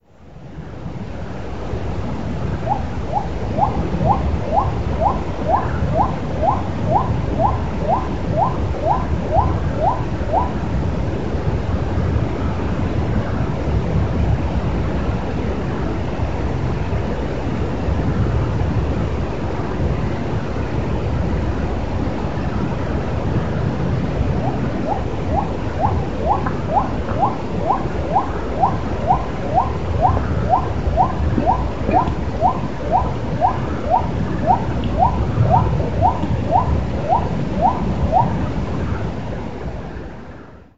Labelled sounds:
Little Cuckoo-Dove (Macropygia ruficeps)
- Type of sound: song
- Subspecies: nana
- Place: Gunung Trus Madi, Sabah, Malaysia
- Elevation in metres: 1850
- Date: 2016-07-09 18:02
- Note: Mobile phone recording